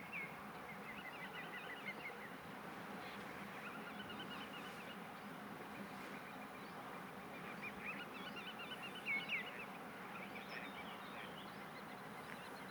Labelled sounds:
Common Greenshank (Tringa nebularia)
- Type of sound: flight call